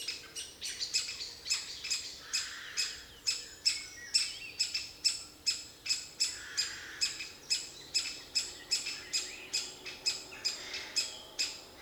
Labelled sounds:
Great Spotted Woodpecker (Dendrocopos major)